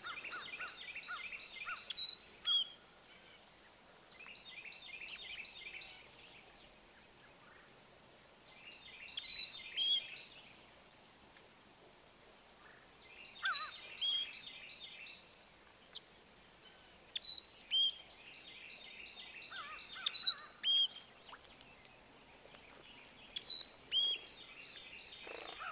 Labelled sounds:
Carolina Chickadee (Poecile carolinensis)